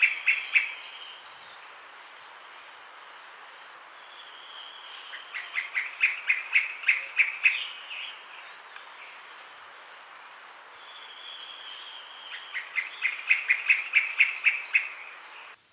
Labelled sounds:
White-collared Foliage-gleaner (Anabazenops fuscus)
- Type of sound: song